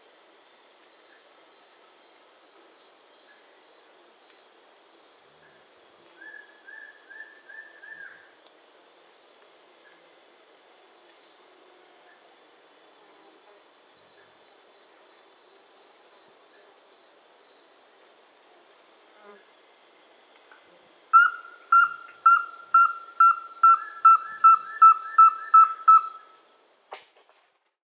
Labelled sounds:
Rusty-belted Tapaculo (Liosceles thoracicus)
- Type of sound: song